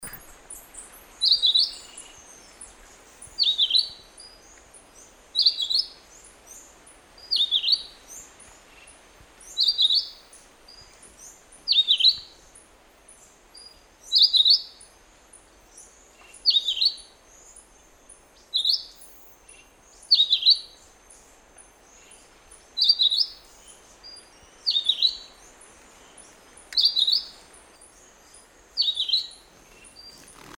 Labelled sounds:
Lesser Greenlet (Pachysylvia decurtata)
- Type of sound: song
- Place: Altos del Torreón, Altos de Cerro Azul, Panama
- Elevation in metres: 800
- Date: 2011-05-09